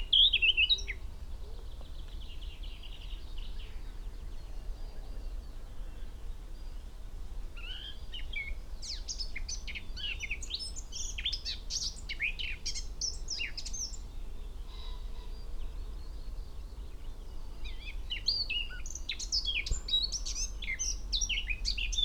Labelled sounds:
Eurasian Blackcap (Sylvia atricapilla)
- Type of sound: song